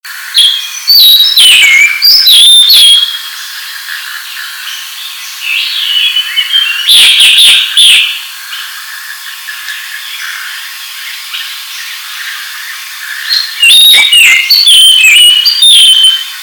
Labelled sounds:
Spot-throat (Modulatrix stictigula)
- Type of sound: song
- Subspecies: pressa
- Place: Nyumbanitu, Udzungwa Mts, Iringa Region, Tanzania
- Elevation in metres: 1720
- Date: 1992-03-22 06:50
- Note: Very loud as the bird came to a stationary mic (left alone for 45 min.) and was singing its heart's out - answering another individual not far away